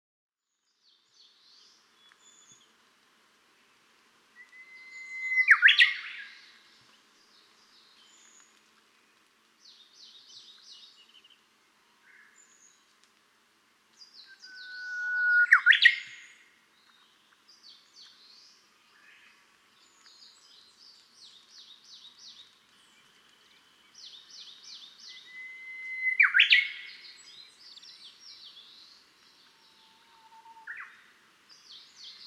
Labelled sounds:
Japanese Bush Warbler (Horornis diphone)
- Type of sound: song
- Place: Mount Fuji east side, Japan
- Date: 2015-05-20 12:00